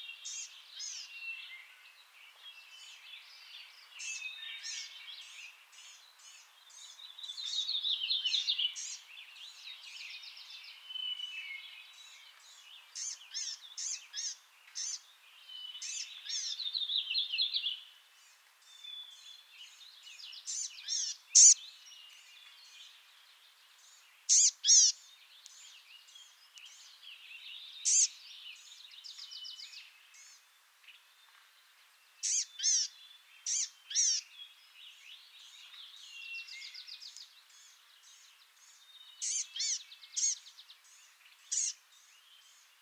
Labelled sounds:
Blue-grey Gnatcatcher (Polioptila caerulea)